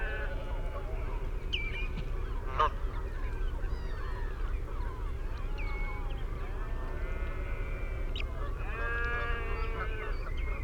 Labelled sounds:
Canada Goose (Branta canadensis)
- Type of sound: call